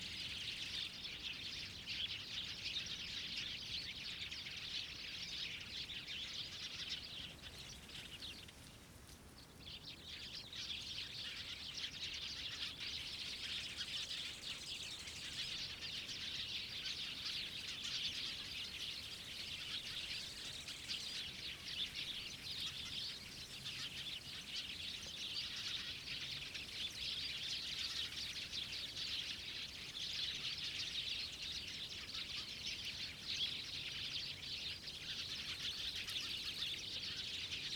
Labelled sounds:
Eurasian Tree Sparrow (Passer montanus)
- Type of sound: call